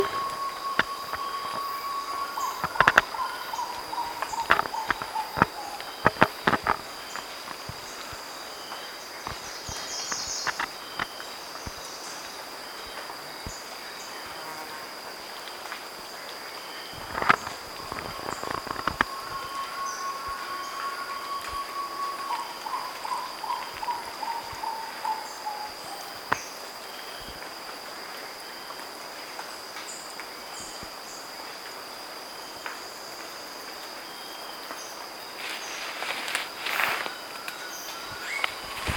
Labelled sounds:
Fasciated Antshrike (Cymbilaimus lineatus)
- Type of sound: song
- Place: Cord. Kutukú, Patuca, Morona-Santiago, Ecuador
- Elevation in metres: 1400
- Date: 2017-09-14 07:13
- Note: Canto en el fondo seg 1, 19 y 35, que se sobrelapa con Chamaeza campanisoma. Sonido amplificado